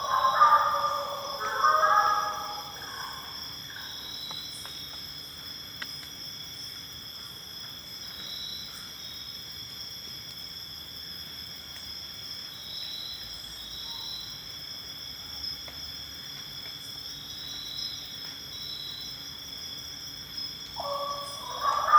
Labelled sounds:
Orange-footed Scrubfowl (Megapodius reinwardt)
- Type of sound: song